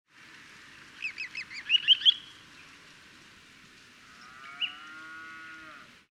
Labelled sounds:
Little Ringed Plover (Charadrius dubius)
- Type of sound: call
- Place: Nummer Een, Zeeland, Netherlands
- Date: 2011-08-02